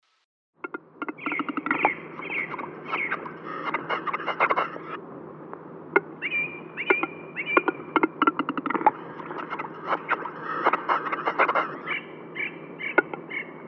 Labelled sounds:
Western Capercaillie (Tetrao urogallus)
- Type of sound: morning lekking
- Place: Kvilda (PT), Czech Republic
- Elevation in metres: 1120